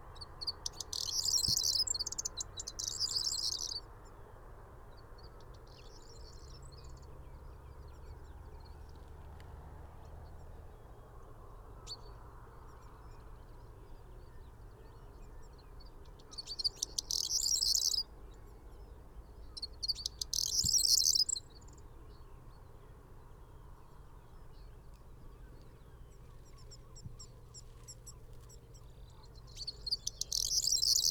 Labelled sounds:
Corn Bunting (Emberiza calandra)
- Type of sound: song